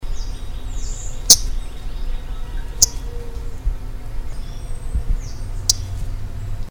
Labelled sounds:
Red-billed Emerald (Chlorostilbon gibsoni)
- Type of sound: song
- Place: Parque Nacional Natural Macuira, Colombia
- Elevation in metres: 500
- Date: 2005-07-05 08:00